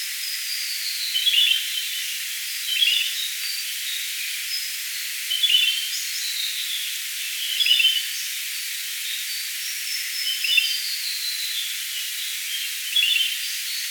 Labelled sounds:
Dapple-throat (Arcanator orostruthus)
- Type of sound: song